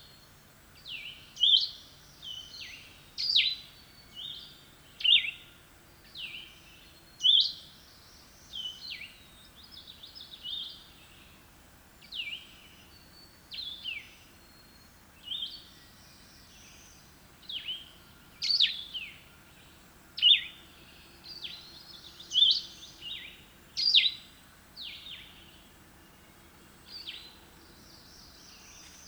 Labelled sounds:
Blue-headed Vireo (Vireo solitarius)
- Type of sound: song